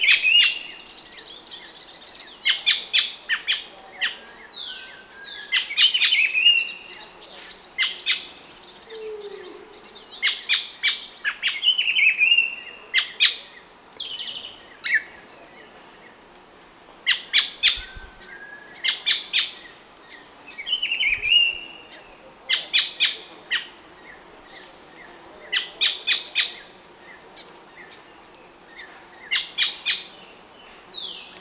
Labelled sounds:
Great Thrush (Turdus fuscater)
- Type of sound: call, song
- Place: Reserva Rio Blanco, Aguas de Manizales, Manizales, Colombia
- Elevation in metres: 2500
- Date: 2016-02-03 09:30